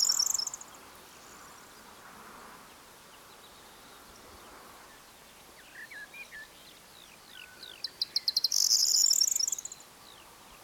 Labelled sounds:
Corn Bunting (Emberiza calandra)
- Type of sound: song